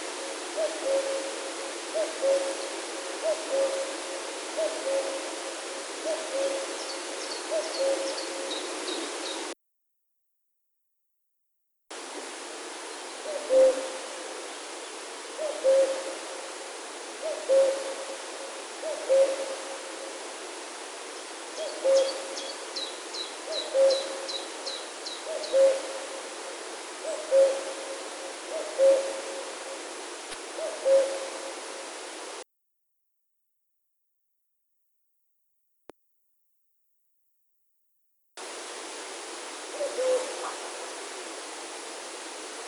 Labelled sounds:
Common Cuckoo (Cuculus canorus)
- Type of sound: song